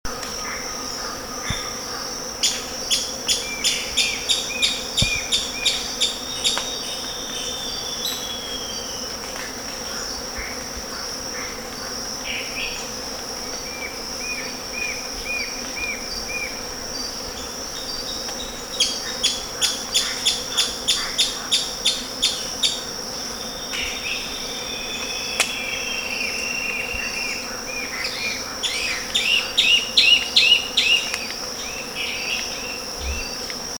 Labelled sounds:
Zimmer's Flatbill (Tolmomyias assimilis)
- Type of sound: canto
- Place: Zona Rural, Parecis-RO, Rondônia, Brazil
- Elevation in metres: 325
- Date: 2013-12-03 06:20
- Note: habitat:Transição (amaz./cerr.); recorder:Sony; microphone:Sennheiser ME-066; volume setting:automático; weather:Ensolarado